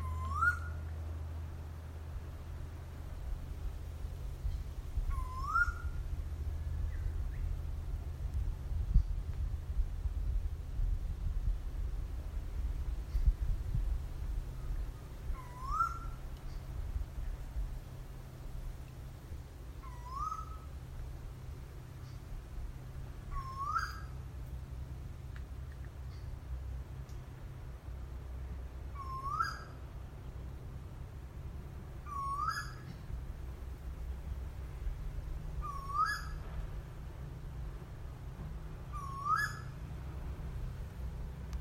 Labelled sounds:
Pacific Koel (Eudynamys orientalis)
- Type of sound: call